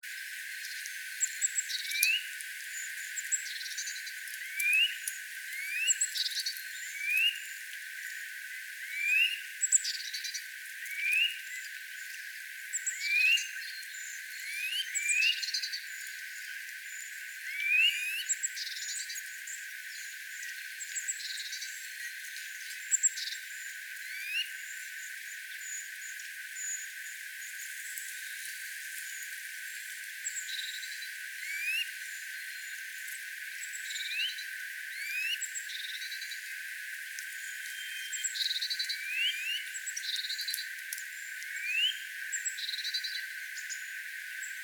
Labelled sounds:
Eurasian Nuthatch (Sitta europaea)
- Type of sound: call
- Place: Cheboksary, gorod Cheboksary, Республика Чувашская - Чувашия, Russian Federation
- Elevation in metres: 190
- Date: 2014-03-14 12:00